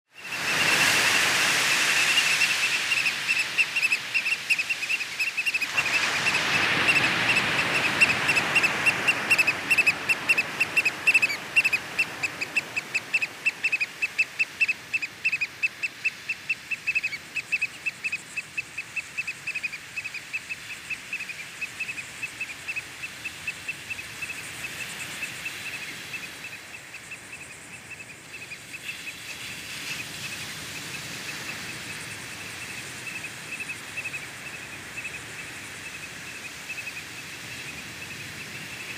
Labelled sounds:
American Oystercatcher (Haematopus palliatus)
- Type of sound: flight call
- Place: Cape Lookout, Carteret County, North Carolina, United States
- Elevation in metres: 0
- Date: 2015-07-07 09:28